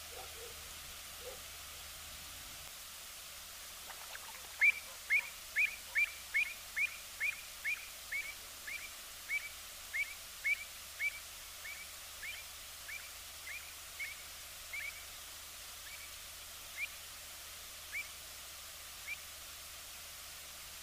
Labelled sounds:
Pied Avocet (Recurvirostra avosetta)